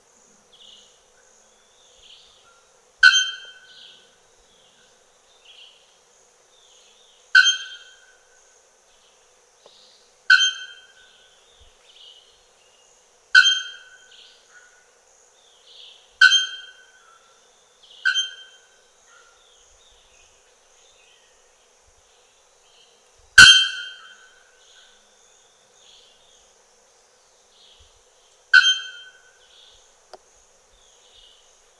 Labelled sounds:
Bare-throated Bellbird (Procnias nudicollis)
- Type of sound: song